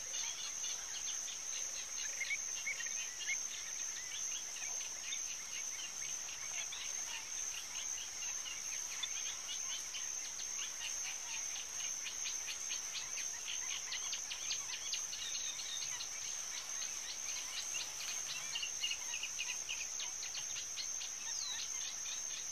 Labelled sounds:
Eurasian Reed Warbler (Acrocephalus scirpaceus)